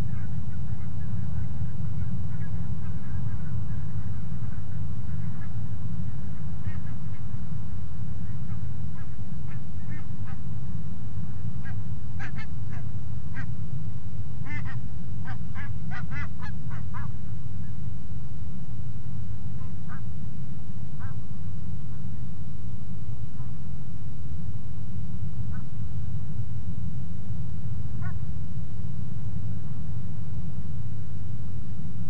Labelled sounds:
Barnacle Goose (Branta leucopsis)
- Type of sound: flight call